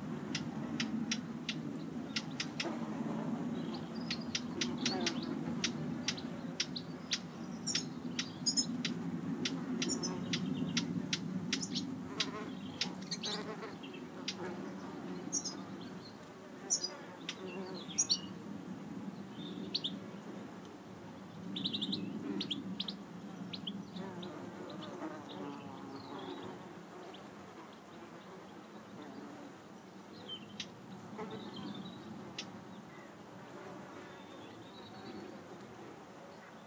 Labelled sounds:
Eurasian Blackcap (Sylvia atricapilla)
- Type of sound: call